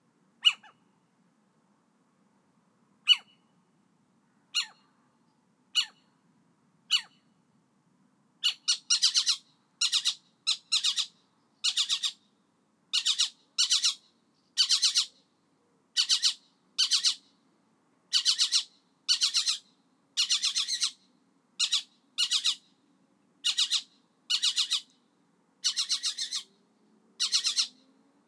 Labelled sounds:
Little Owl (Athene noctua)
- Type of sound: alarm call, call
- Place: Hessay, York, England, United Kingdom
- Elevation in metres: 20
- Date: 2023-08-09 20:00